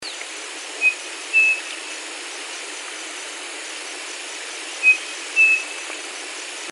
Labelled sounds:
Striped Cuckoo (Tapera naevia)
- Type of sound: song
- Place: P.A. Agua Branca, Nova Olinda, State of Tocantins, Brazil
- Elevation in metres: 240
- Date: 2009-05-19 06:30